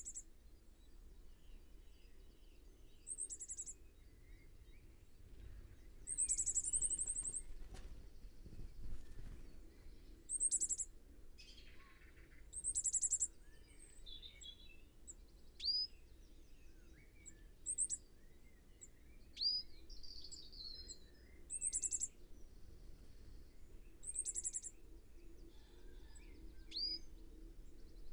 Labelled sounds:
Coal Tit (Periparus ater)
- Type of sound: call